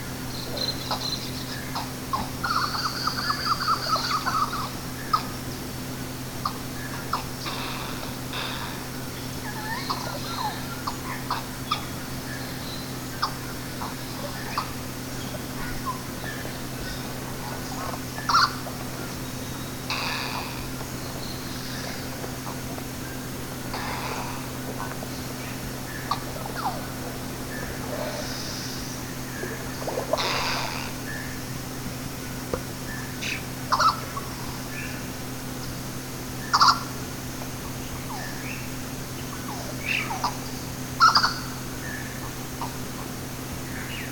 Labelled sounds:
Greater Ani (Crotophaga major)
- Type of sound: song
- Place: La Selva Lodge, Sucumbios/Napo, Ecuador
- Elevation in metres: 230
- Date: 1991-02-11
- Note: Small group